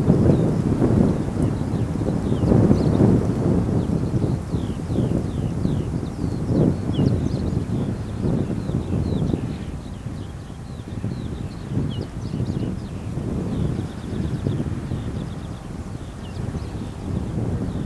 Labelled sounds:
Eurasian Skylark (Alauda arvensis)
- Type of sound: song